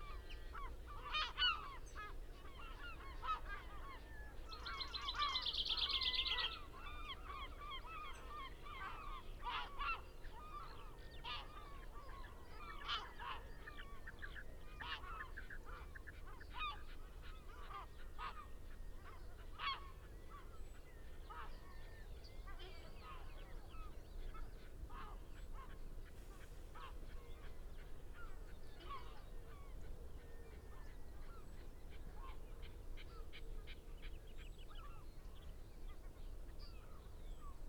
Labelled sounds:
European Herring Gull (Larus argentatus)